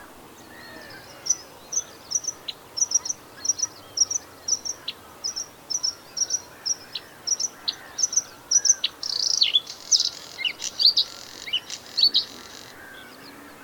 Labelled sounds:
Bluethroat (Luscinia svecica)
- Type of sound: song
- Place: Kalmthout, Antwerpen, Vlaanderen, Belgium
- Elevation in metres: 20
- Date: 2020-03-16 00:00